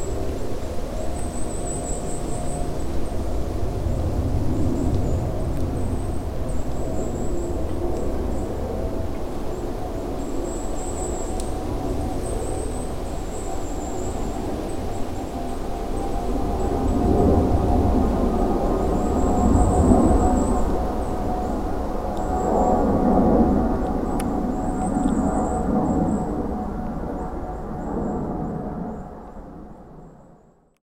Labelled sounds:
Goldcrest (Regulus regulus)
- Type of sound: call